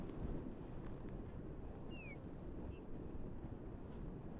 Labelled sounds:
Bar-tailed Lark (Ammomanes cinctura)
- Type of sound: call
- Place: Location Jebel Towki - northern Wadi, Saudi Arabia
- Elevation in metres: 600
- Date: 2022-12-07 11:00